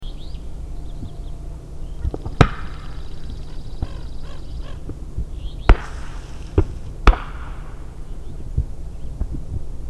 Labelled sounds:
Greater Scaup (Aythya marila)
- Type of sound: call
- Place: Wood Buffalo (near Fort McMurray), Division No. 16, Alberta, Canada
- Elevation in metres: 260
- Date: 2013-06-03 05:00